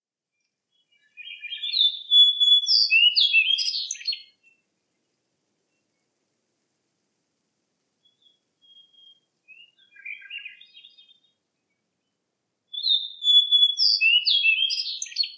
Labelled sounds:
Red Fox Sparrow (Passerella iliaca)
- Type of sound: song
- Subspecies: zaboria
- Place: Yukon, Unorganized (near Pelly Crossing), Yukon, Yukon Territory, Canada
- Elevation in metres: 700
- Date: 2018-06-15 6:00